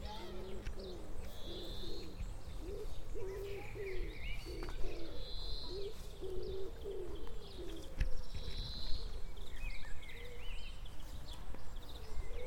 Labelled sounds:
European Greenfinch (Chloris chloris)
- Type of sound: song
- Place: Tarragonès (near Cambrils), Tarragona, Catalunya, Spain
- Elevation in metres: 30
- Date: 2020-05-12 09:30